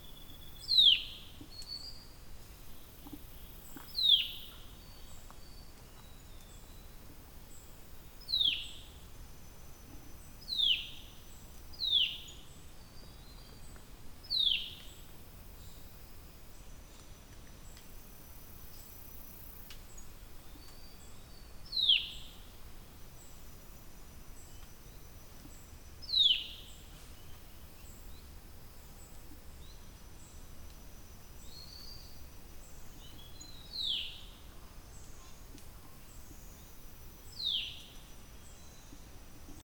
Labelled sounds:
Buff-breasted Babbler (Pellorneum tickelli)
- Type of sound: song